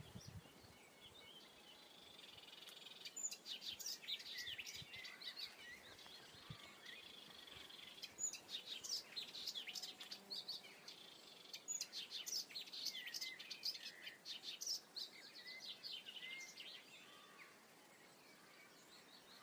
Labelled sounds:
Melodious Warbler (Hippolais polyglotta)
- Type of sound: song
- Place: Heol Senni, Maescar, Powys, Wales, United Kingdom
- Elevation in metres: 240
- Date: 2015-06-21 13:30